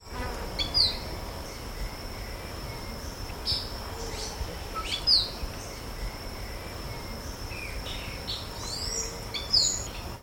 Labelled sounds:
Striolated Manakin (Machaeropterus striolatus)
- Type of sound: song
- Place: Altamira, Barinas, Venezuela
- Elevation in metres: 120
- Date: 2011-03-22 00:00